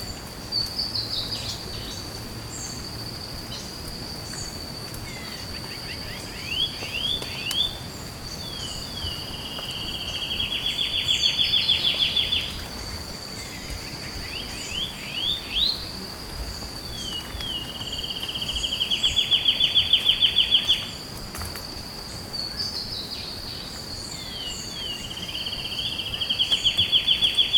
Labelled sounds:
Riverbank Warbler (Myiothlypis rivularis)
- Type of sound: song